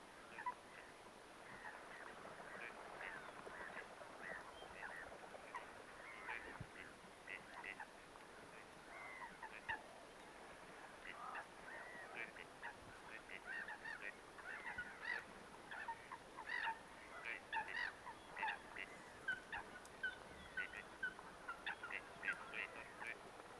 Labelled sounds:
Gadwall (Mareca strepera)
- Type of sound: call
- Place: Spytkowice, pow.wadowicki, woj.małopolskie, Poland
- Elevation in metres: 220
- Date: 2022-03-22 08:30